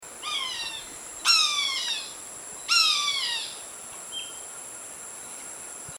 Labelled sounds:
Stripe-cheeked Woodpecker (Piculus callopterus)
- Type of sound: call
- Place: Cerro Pirre (lower), Panama
- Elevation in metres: 90
- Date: 2016-12-12